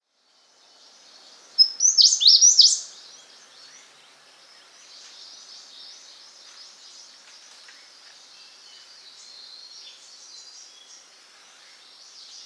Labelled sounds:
Blyth's Leaf Warbler (Phylloscopus reguloides)
- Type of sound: song
- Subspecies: ticehursti
- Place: Doi Inthanon National Park, Summit, Thailand
- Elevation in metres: 2500
- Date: 2021-03-26 07:06
- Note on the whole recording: Bar-throated Minla alarm call at 0:37